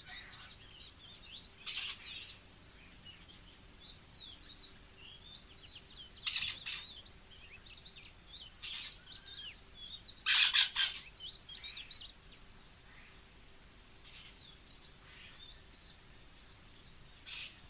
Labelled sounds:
Lesser Kestrel (Falco naumanni)